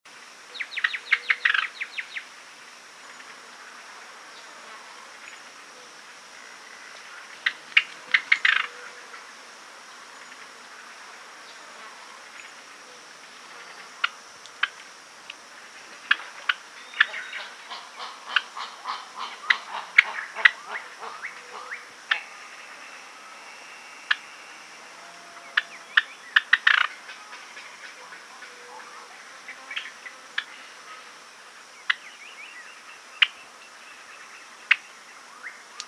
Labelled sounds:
Rusty-fronted Tody-Flycatcher (Poecilotriccus latirostris)
- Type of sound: call, song
- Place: Rio Pixaim, Poconé, Mato Grosso, Brazil
- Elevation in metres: 120
- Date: 2004-07-10 9:05
- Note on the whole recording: DCB 477-5